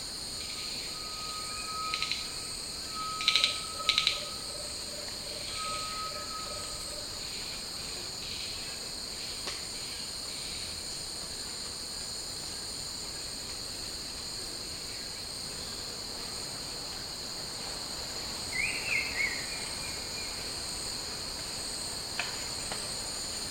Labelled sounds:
Lawrence's Thrush (Turdus lawrencii)